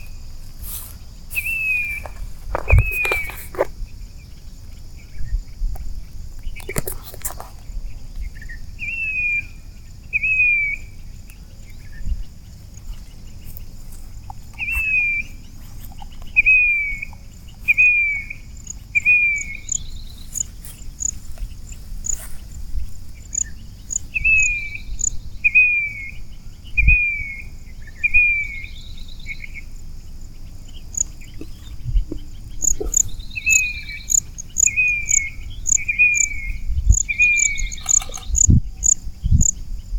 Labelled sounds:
Grey-bellied Cuckoo (Cacomantis passerinus)
- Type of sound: call, song
- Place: Madhaiganj Forest, Paschim Bardhaman, West Bengal, India
- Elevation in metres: 90
- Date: 2023-05-31 8:13